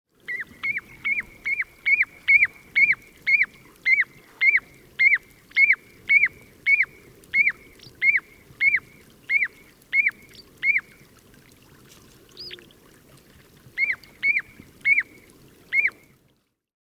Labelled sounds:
Common Ringed Plover (Charadrius hiaticula)
- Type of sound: call
- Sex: male
- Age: adult
- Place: Folldal kommune, Innlandet, Norway
- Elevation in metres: 1000
- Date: 2021-06-01 15:47